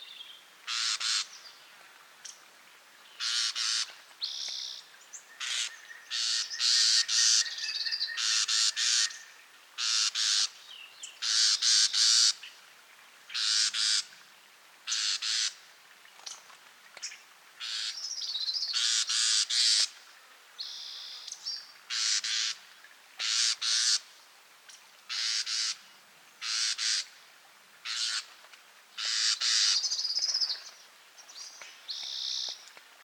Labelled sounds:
Bewick's Wren (Thryomanes bewickii)
- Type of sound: call